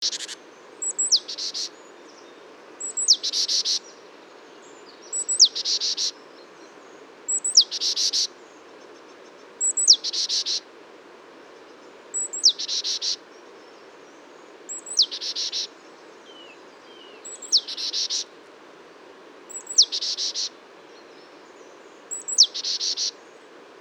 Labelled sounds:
Great Tit (Parus major)
- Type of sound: alarm call
- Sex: male
- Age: adult
- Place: Opoul-Périllos, Pyrénées-Orientales, Languedoc-Roussillon, France
- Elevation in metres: 300
- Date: 2020-03-05 08:30